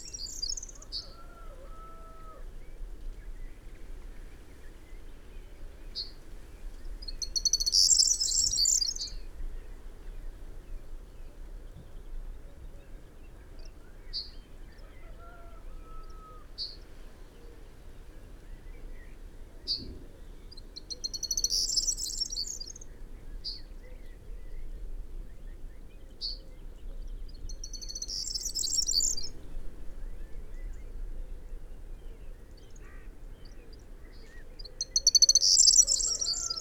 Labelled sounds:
Corn Bunting (Emberiza calandra)
- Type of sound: song